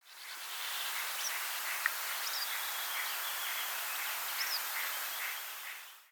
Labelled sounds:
Western Yellow Wagtail (Motacilla flava)
- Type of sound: call
- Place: Salekhard, Priuralsky District, Yamalo-Nenetskiy, Russian Federation
- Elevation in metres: 10
- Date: 2018-06-07 14:00